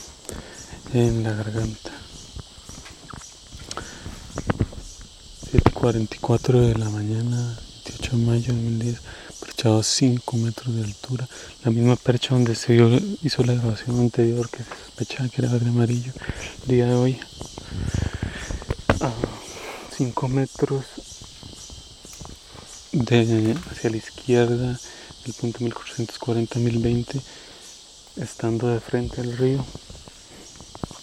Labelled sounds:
Long-billed Hermit (Phaethornis longirostris)
- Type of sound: song